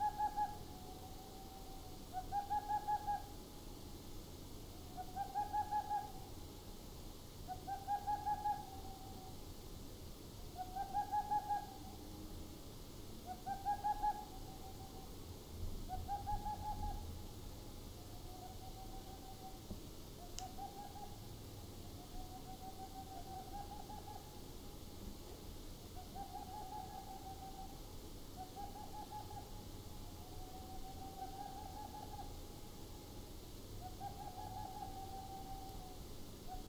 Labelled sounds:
Boreal Owl (Aegolius funereus)
- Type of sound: song